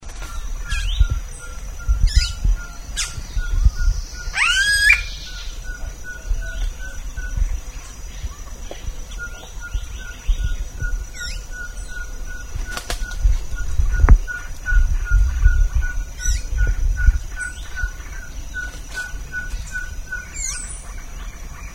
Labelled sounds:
Smooth-billed Ani (Crotophaga ani)
- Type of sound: song
- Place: Rio Claro, Doradal, Antioquia, Colombia
- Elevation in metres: 1500
- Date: 2009-07-04 09:00